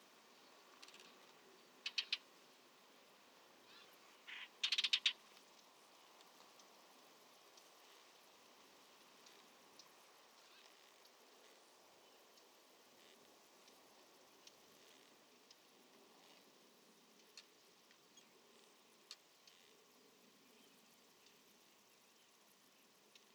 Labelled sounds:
Barred Warbler (Curruca nisoria)
- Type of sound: call
- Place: Türju, Saaremaa Parish, Saare maakond, Estonia
- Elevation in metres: 0
- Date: 2020-07-10 10:00